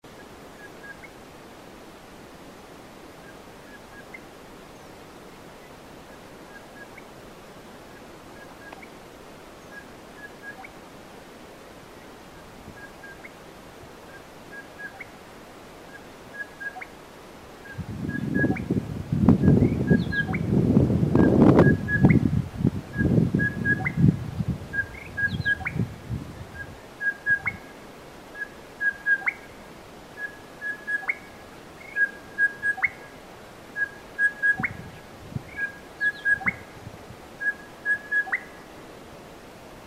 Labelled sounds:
Crested Bellbird (Oreoica gutturalis)
- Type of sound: song
- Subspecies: gutturalis
- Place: Bowra Station, near Cunnamulla, Queensland, Australia
- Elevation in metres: 200
- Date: 2014-10-03 09:30
- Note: Song variety 2, the bird was singing from the middle storey of an Eucalypt tree in an open woodland